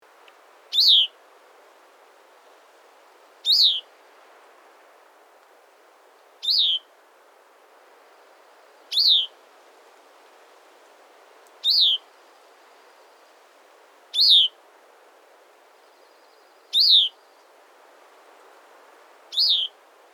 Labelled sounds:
Bicknell's Thrush (Catharus bicknelli)
- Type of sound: call
- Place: Jefferson Notch, Coos Co., New Hampshire, United States
- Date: 2008-06-24 19:00